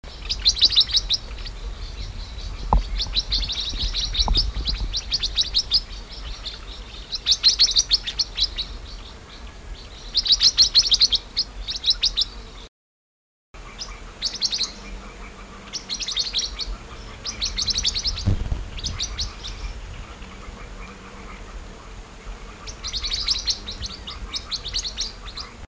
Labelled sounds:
Cobalt-rumped Parrotlet (Forpus xanthopterygius)
- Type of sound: call
- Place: General location in Beni Department, Bolivia
- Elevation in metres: 125
- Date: 1999-07-27
- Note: A pair, perched near a possible nest